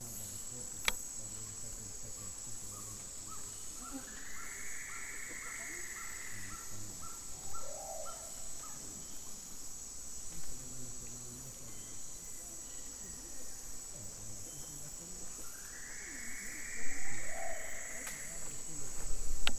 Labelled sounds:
Amazonian Trogon (Trogon ramonianus)
- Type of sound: song
- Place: Sinchichicta 1, Orellana, Ecuador
- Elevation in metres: 220
- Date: 2014-08-05 09:30